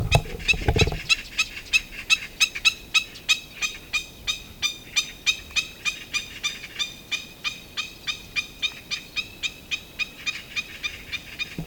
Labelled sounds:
Black-winged Stilt (Himantopus himantopus)
- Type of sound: call, flight call
- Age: adult
- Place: 大宁水库及其东部永定河废弃河道, Beijing, China
- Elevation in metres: 45
- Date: 2022-05-22 11:19